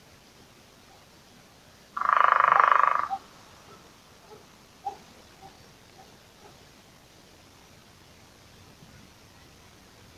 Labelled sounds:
Lesser Spotted Woodpecker (Dryobates minor)
- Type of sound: drumming